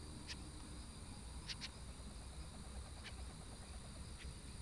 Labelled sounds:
South American Snipe (Gallinago paraguaiae)
- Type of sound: flight call, song
- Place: Savane Maya, Tonate-Macouria, French Guiana
- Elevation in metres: 10
- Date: 2021-03-27 20:30
- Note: Ground song distant after flight